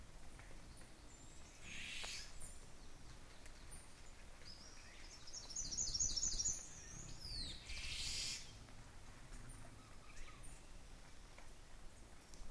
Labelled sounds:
White-throated Jay (Cyanolyca mirabilis)
- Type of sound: call
- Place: Ejido Carrizal de Bravo, Guerrero, Mexico
- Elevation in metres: 2633
- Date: 2010-06-12 8:14
- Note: two phrases of less frequent, more typically jay-like call